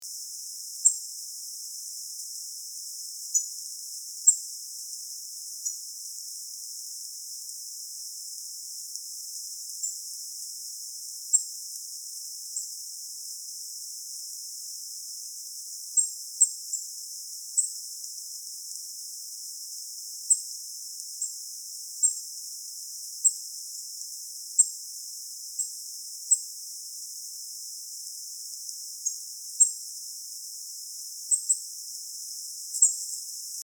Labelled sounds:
Black-chinned Mountain Tanager (Anisognathus notabilis)
- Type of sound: call
- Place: Cristal, Esmeraldas, Ecuador
- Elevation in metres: 1600
- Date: 2007-12-19 14:00